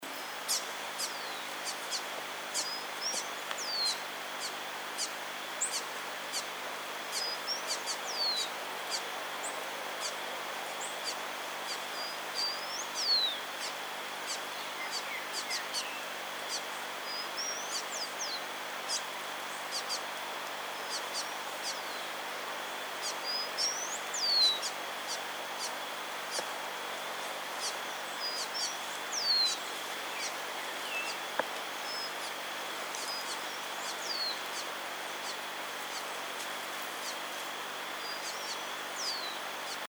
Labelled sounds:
Yellow-bellied Seedeater (Sporophila nigricollis)
- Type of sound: call
- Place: El Carmen, Piura, Peru
- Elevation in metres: 1700
- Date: 2014-06-11 12:00
- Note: Natural calls from a small group of birds of both sexes in weedy road edge vegetation